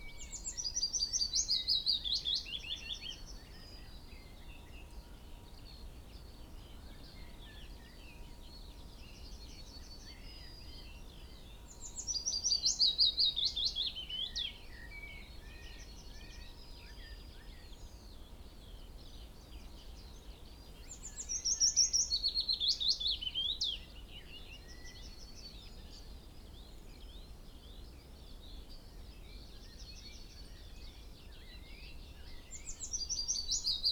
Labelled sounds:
Willow Warbler (Phylloscopus trochilus)
- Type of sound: song